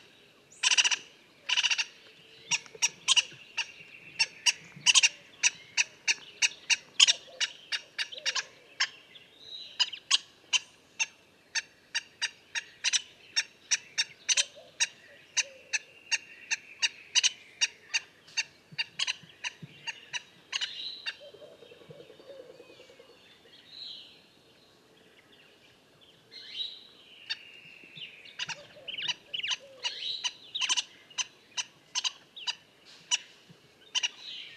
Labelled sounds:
Pale-billed Woodpecker (Campephilus guatemalensis)
- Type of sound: call